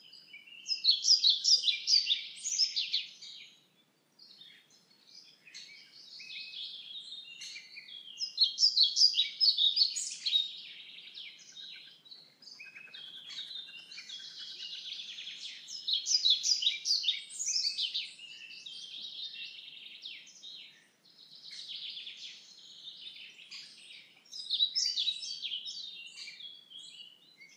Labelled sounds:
European Pied Flycatcher (Ficedula hypoleuca)
- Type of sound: song
- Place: Oder-Spree (near Neuzelle), Brandenburg, Germany
- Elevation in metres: 100
- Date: 2021-05-24 08:00